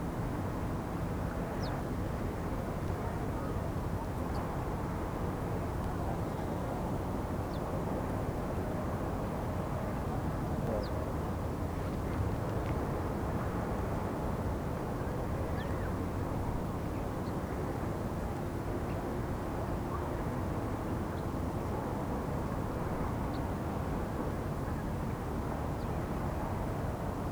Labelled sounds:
Ortolan Bunting (Emberiza hortulana)
- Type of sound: flight call
- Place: Den Haag, Den Haag, Zuid-Holland, Netherlands
- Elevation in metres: 30
- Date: 2023-09-08 09:10